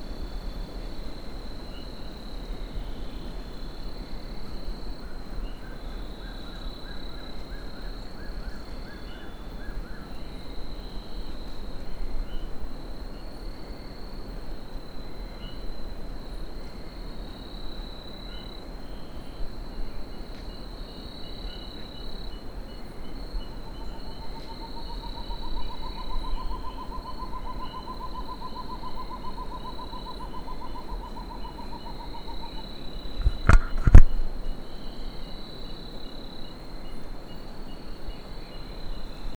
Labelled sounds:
Rufescent Screech Owl (Megascops ingens)
- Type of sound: song